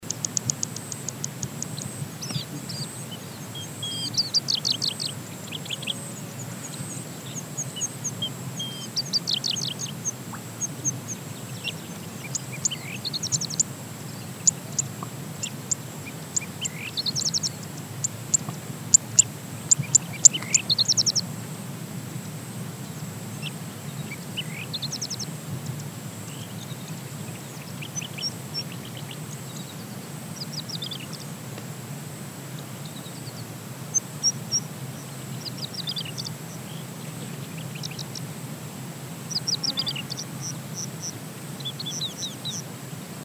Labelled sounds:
Zitting Cisticola (Cisticola juncidis)
- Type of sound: flight call, song
- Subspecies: tinnabulans
- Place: Prolay, Kouk Thlok Kraom, Cambodia
- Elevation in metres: 20
- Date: 2013-03-09 07:20
- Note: This is a "full" series of the song, made in flight, and starting with some rapid quiet ticking notes, followed by a series or more widely spaced quiet high pitched calls (e.g. at 7:00 s), then going into the much louder high pitched double ticks at about 12:04 s. This bird then makes some more high pitched calls, most obviously at 34:00 seconds